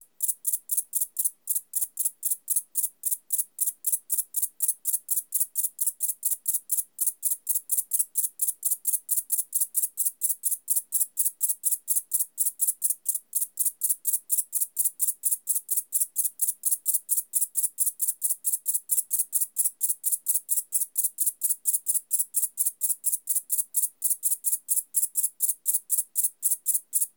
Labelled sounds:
Liara magna
- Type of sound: calling song
- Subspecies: brachyptera
- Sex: male
- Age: adult
- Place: Nakhon Ratchasima, Khao Yai, Nam Tok Pakluai Mai (Orchid waterfall), Thailand
- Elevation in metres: 650
- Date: 1995-08-04 22:00
- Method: studio recording